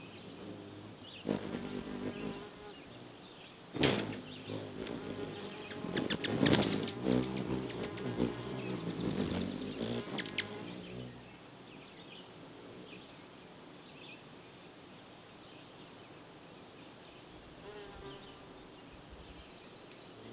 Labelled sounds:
Ruby-throated Hummingbird (Archilochus colubris)
- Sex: female, male
- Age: adult, uncertain
- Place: Wentworth's Location (near Errol), Coos County, New Hampshire, United States
- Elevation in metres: 380
- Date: 2020-07-19 09:30
- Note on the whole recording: At least four birds interacting around a hummingbird feeder. One aggressive male making most of the vocalizations as he worked to drive the others off